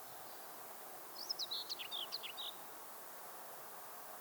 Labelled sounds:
Common Whitethroat (Curruca communis)
- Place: Amersfoort, Amersfoort, Utrecht, Netherlands
- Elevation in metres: 30
- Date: 2022-05-19 03:23
- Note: on nocmig recording, probably shortly locally perched during migration, not observed otherwise locally